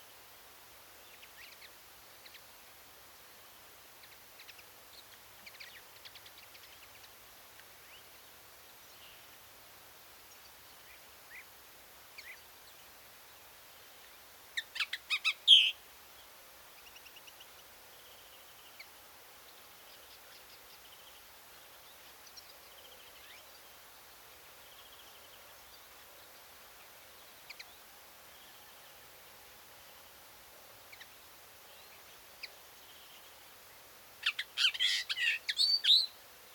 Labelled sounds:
Common Linnet (Linaria cannabina)
- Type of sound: song